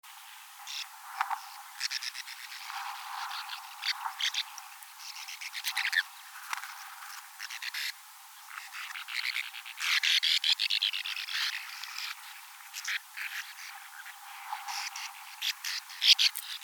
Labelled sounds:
Pale Martin (Riparia diluta)
- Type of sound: call, flight call
- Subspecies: diluta
- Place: Alat District, Bukhara Province, Uzbekistan
- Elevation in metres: 190
- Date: 2014-05-09 14:00